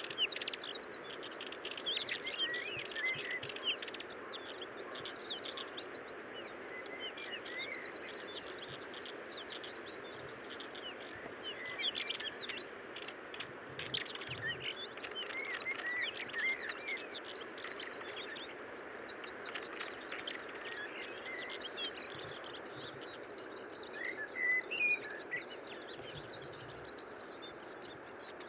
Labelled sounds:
Northern Wheatear (Oenanthe oenanthe)